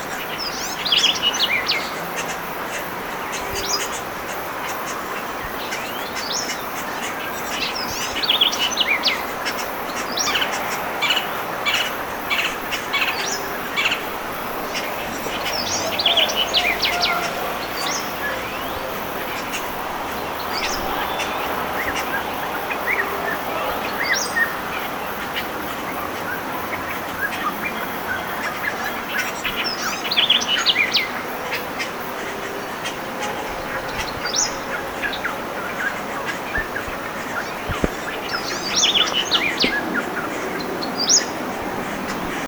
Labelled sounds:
Cabanis's Wren (Cantorchilus modestus)
- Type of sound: song